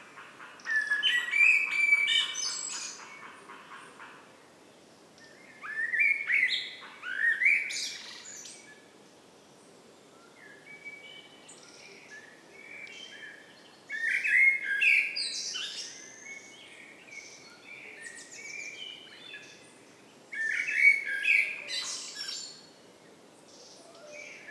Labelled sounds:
Common Blackbird (Turdus merula)
- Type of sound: song